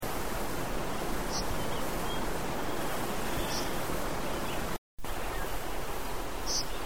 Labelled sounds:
Pale-footed Swallow (Orochelidon flavipes)
- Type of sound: flight call
- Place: Chojña Khota, first lower camp; near Inquisivi, La Paz 3100 -, Bolivia
- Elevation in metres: 3200
- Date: 1993-12-07 16:15